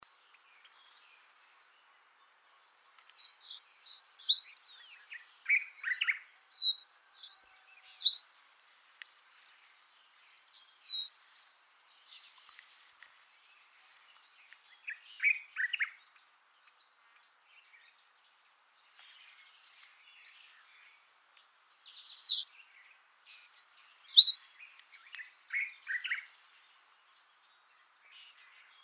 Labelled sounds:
African Citril (Crithagra citrinelloides)
- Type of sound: song
- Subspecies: kikuyensis
- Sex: male
- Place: Nairobi National Park (near Nairobi), Nairobi, Kenya
- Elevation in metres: 1600
- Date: 2007-10-18 06:00